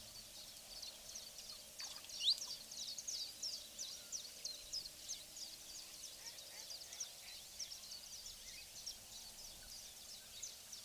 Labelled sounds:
Common Chiffchaff (Phylloscopus collybita)